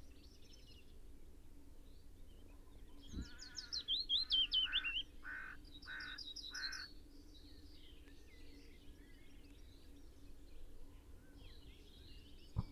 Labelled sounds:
Willow Warbler (Phylloscopus trochilus)
- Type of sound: song